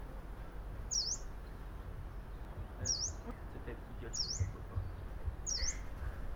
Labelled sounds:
Yellow-browed Warbler (Phylloscopus inornatus)
- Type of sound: call
- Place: Armorique Natural Regional Park (near Ouessant), Finistère, Bretagne, France
- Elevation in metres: 30
- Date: 2018-10-09 14:00